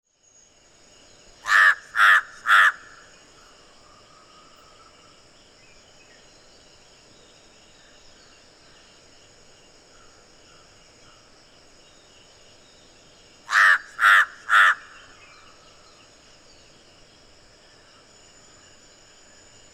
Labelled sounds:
Large-billed Crow (Corvus macrorhynchos)
- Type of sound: call
- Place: National Centre for Biological Sciences (NCBS), GKVK Campus, Karnataka, India
- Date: 2019-04-02 5:56